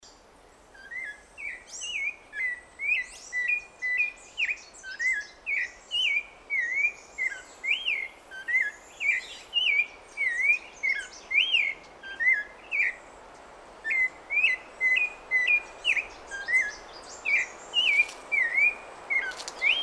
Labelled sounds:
Clay-colored Thrush (Turdus grayi)
- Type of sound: song
- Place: Panama Altos del Torreón, Altos de Cerro Azul, Panama
- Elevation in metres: 800
- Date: 2011-04-01